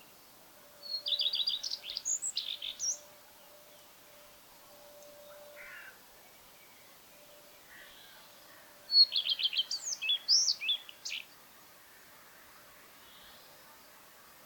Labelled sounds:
Common Redstart (Phoenicurus phoenicurus)
- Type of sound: song